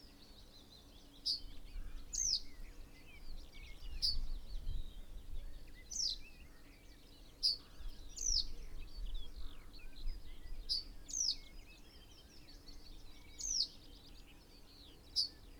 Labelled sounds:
Western Yellow Wagtail (Motacilla flava)